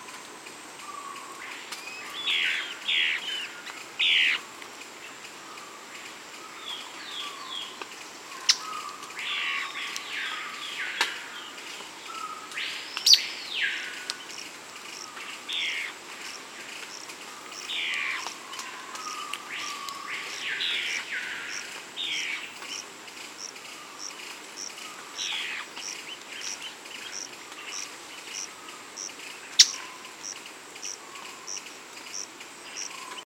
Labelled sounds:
Bare-eyed Antbird (Rhegmatorhina gymnops)
- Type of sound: call
- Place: Floresta Nacional do Tapajós, km67, Brazil
- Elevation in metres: 170
- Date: 2000-11-25 09:59
- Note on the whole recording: terra firme forest. This recording is a duplicate of XC315029